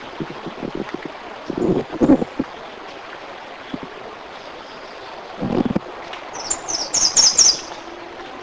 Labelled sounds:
Slate-throated Whitestart (Myioborus miniatus)
- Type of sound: song
- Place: La Mucuy, Sierra Nevada NP, Merida, Venezuela
- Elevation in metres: 2100